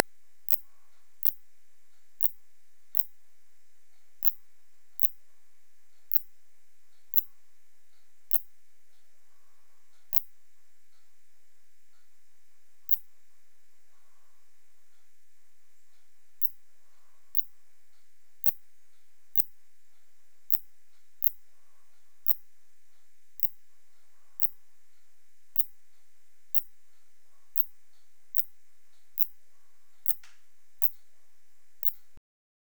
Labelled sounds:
Mediterranean Katydid (Phaneroptera nana)
- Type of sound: calling song
- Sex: male
- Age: adult
- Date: 2018-08-01 02:45
- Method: studio recording
- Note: original filename: Phaneropteranana2018_080 M00180.WAV, M in Gazekäfig